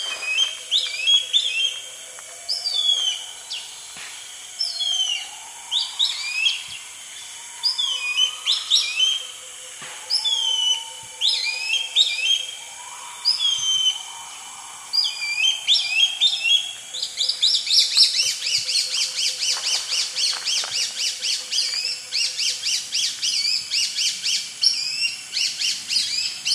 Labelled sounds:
Dusky Broadbill (Corydon sumatranus)
- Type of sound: song